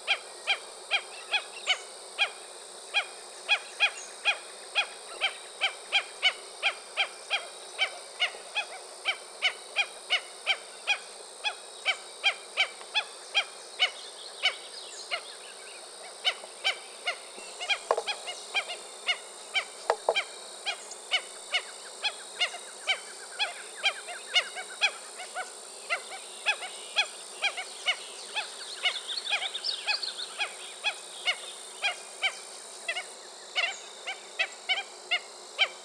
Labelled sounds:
White-backed Stilt (Himantopus melanurus)
- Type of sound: alarm call